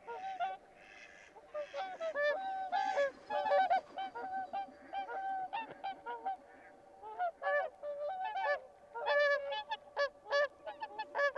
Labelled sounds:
Whooper Swan (Cygnus cygnus)
- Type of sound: call